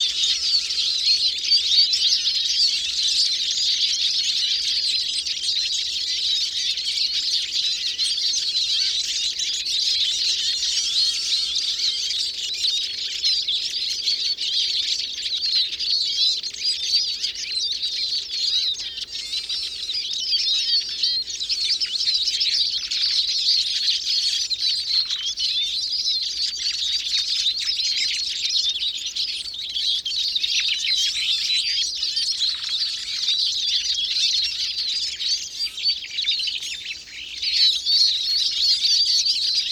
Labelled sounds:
Eurasian Siskin (Spinus spinus)
- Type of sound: song, subsong
- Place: Harwood Forest, Northumberland, United Kingdom
- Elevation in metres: 300
- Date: 2008-03-26 08:00
- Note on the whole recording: social singing flock ~50